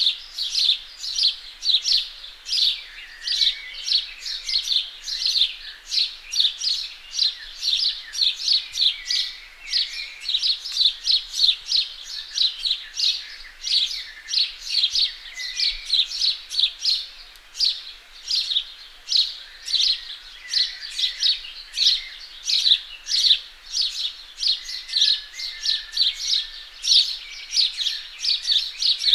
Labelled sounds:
House Sparrow (Passer domesticus)
- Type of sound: call